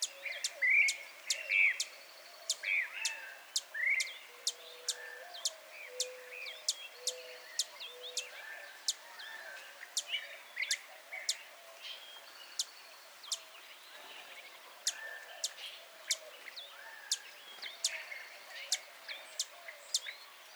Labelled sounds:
Broad-tailed Hummingbird (Selasphorus platycercus)
- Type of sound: call